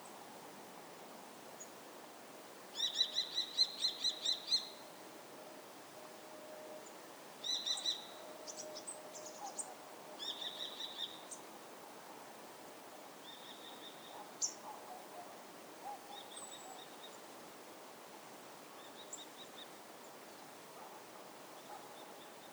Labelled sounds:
Common Kestrel (Falco tinnunculus)
- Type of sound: call